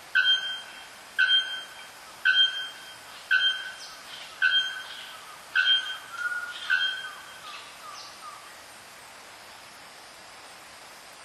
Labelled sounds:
Bare-throated Bellbird (Procnias nudicollis)
- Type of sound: song